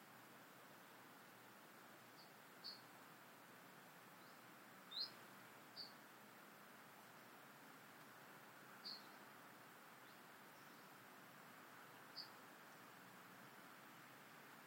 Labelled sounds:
Yellowhammer (Emberiza citrinella)